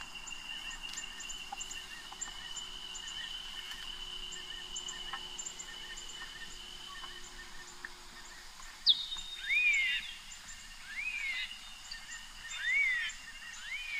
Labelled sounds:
Slender-billed Greenbul (Stelgidillas gracilirostris)